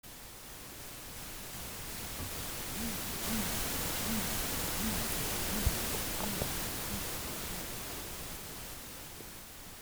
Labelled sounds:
Great Grey Owl (Strix nebulosa)
- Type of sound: song
- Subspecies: lapponica
- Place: Kilemarskiy rayon, Respublika Mariy El, Russian Federation
- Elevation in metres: 120
- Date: 2016-04-01 22:30